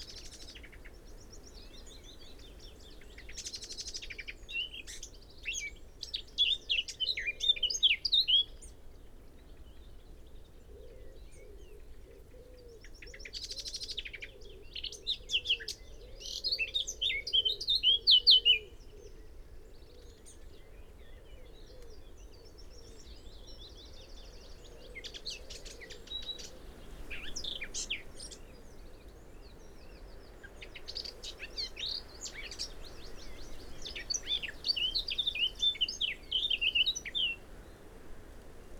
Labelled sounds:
Eurasian Blackcap (Sylvia atricapilla)
- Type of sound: song